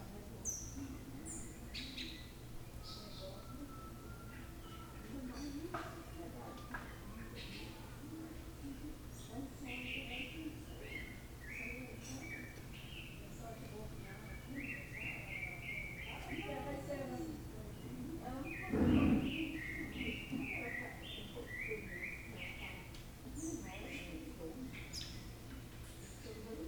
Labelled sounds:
Pale-breasted Thrush (Turdus leucomelas)
- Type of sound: song